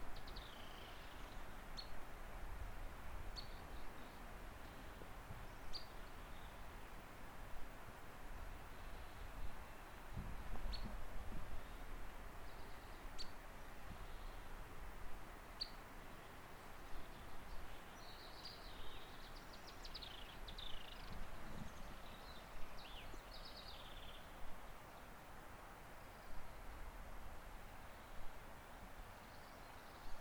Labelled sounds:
Buff-winged Cinclodes (Cinclodes fuscus)